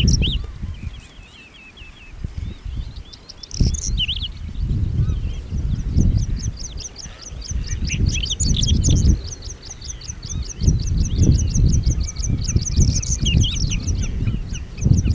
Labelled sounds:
Whinchat (Saxicola rubetra)
- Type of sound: song